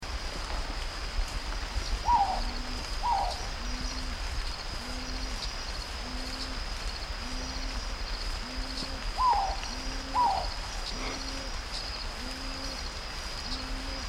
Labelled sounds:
Papuan Frogmouth (Podargus papuensis)
- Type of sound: song
- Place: Varirata National Park, Central Province, Papua New Guinea
- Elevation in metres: 750
- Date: 1996-08-19 05:00
- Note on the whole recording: Reference: NG6-7: 52:15-55:30